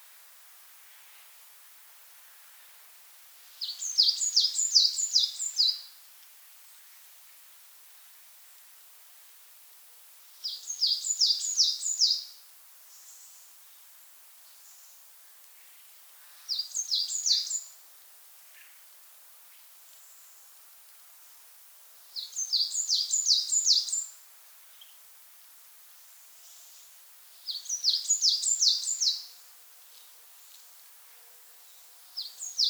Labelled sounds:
Coal Tit (Periparus ater)